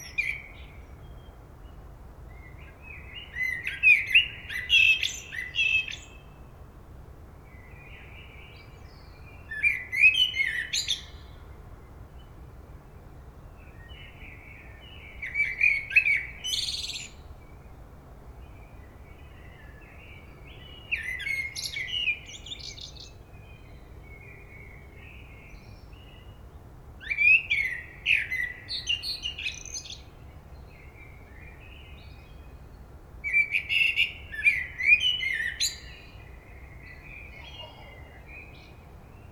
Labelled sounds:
Common Blackbird (Turdus merula)
- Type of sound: song